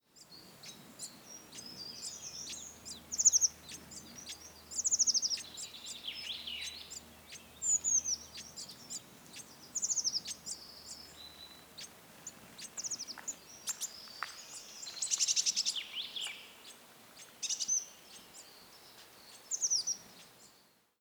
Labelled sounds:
Eurasian Blue Tit (Cyanistes caeruleus)
- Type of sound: call
- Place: Roussayrolles, Tarn, Occitanie, France
- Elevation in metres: 480
- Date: 2017-03-11 16:10
- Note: 2 birds chasing each other. High-pass filtered (500Hz, 6dB)